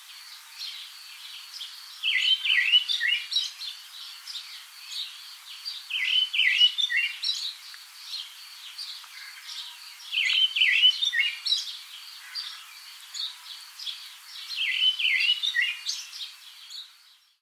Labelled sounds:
Karoo Thrush (Turdus smithi)
- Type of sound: song